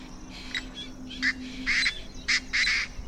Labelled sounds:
Painted Francolin (Francolinus pictus)
- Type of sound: call
- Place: ICRISAT, Telangana, India
- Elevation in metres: 550
- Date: 2019-07-23 07:30